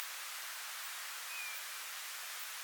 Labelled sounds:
European Golden Plover (Pluvialis apricaria)
- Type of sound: nocturnal flight call
- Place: Bremerhaven, Bremen, Germany
- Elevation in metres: 10
- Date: 2020-09-11 03:30